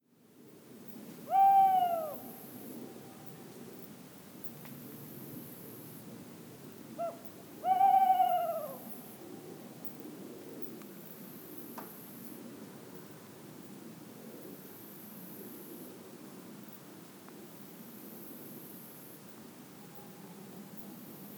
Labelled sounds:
Tawny Owl (Strix aluco)
- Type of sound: song
- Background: Tawny Owl (Strix aluco)
- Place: Cordes-sur-Ciel, Tarn, Occitanie, France
- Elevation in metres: 260
- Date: 2019-10-21 21:10
- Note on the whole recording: Same bird as XC503449. High-pass filtered (400Hz, 6dB)